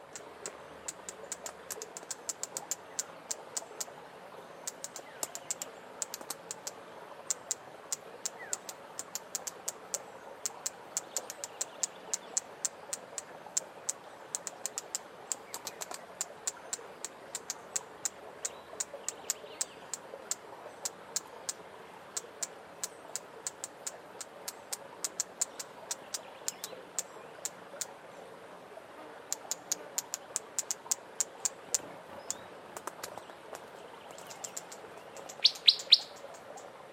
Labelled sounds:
Green-backed Camaroptera (Camaroptera brachyura)
- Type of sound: call
- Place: Port Alfred, Western District, Eastern Cape, South Africa
- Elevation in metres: 90
- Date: 2019-04-13 11:00
- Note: This bird had been doing the bleating call from low down in the thick bush, when it flew into another bush and met up with another bird and started this bill snapping call. Recorded in thick bush near a stream in autumn